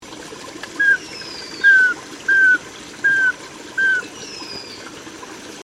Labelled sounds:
Palani Laughingthrush (Montecincla fairbanki)
- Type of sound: call
- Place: Munnar, Kerala, India
- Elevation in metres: 1500